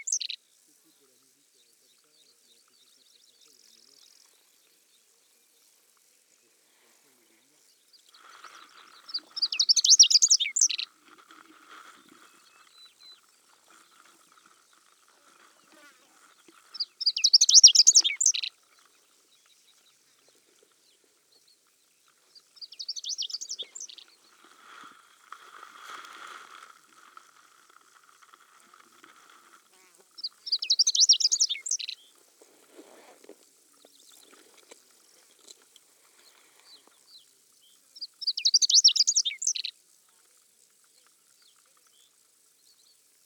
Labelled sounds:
Chestnut-eared Bunting (Emberiza fucata)
- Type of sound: song